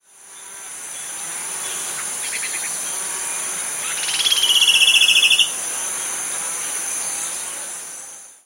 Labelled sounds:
Cinereous Becard (Pachyramphus rufus)
- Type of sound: song
- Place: Roura, Beauséjour, French Guiana
- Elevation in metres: 110
- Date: 2019-10-06 16:00